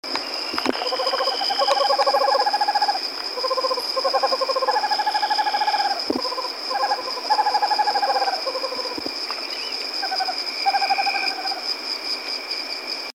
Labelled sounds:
Western Screech Owl (Megascops kennicottii)
- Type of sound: duet, song
- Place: Second Arroyo, Sierra La Laguna, Baja California Sur, Mexico
- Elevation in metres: 1280
- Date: 2006-10-11 19:00